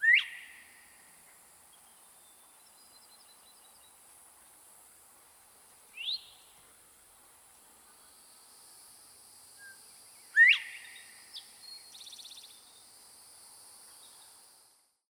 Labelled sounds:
Northern Bobwhite (Colinus virginianus)
- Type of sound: call